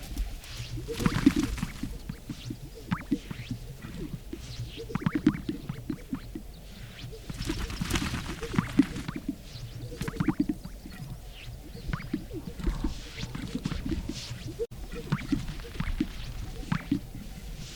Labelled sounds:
Sage Grouse (Centrocercus urophasianus)
- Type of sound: song